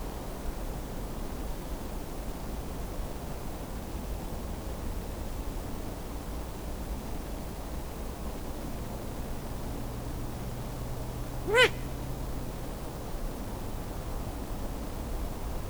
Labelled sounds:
Long-eared Owl (Asio otus)